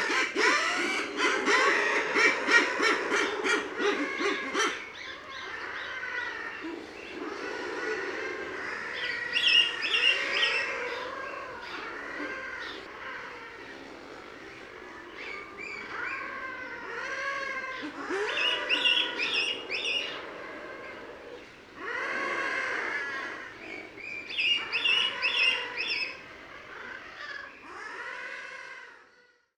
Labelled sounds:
Common Murre (Uria aalge)
- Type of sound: call